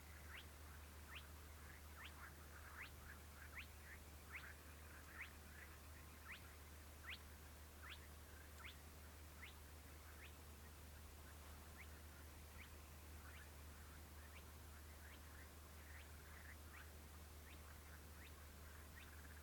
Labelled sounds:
Spotted Crake (Porzana porzana)
- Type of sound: song